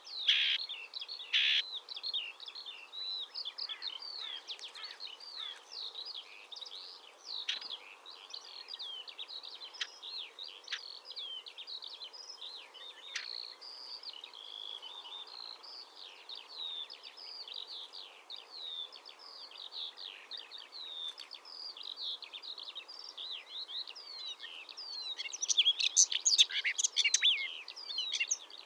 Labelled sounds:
Common Whitethroat (Curruca communis)